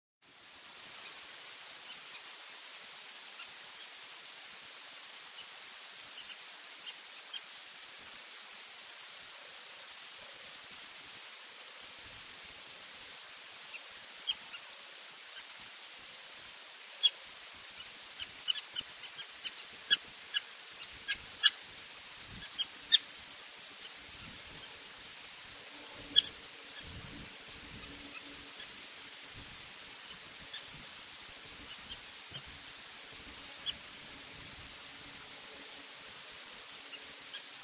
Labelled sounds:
Common Tern (Sterna hirundo)
- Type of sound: flight call
- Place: Pyasachnik Reservoir, Hisarya, Plovdiv, Bulgaria
- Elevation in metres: 280
- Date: 2017-06-26 12:52